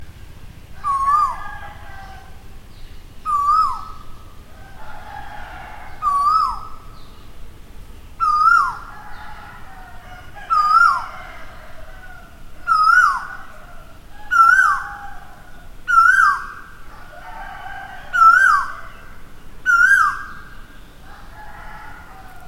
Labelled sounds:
Asian Koel (Eudynamys scolopaceus)
- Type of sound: call, song
- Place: Amphoe Mueang Chiang Mai, Chang Wat Chiang Mai, Thailand
- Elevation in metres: 340
- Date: 2016-01-28 07:00
- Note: I did not get a good look at the bird, but it was about 5-8 meters up in a tree, in a suburban area. It has been making this call at all hours of day and night. It is possible that roosters living nearby, as well as street lights, keep it awake